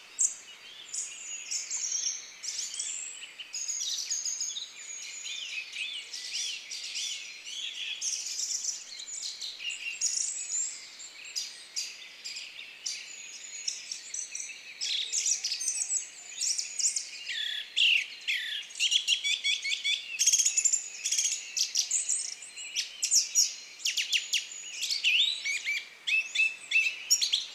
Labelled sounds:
Song Thrush (Turdus philomelos)
- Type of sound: song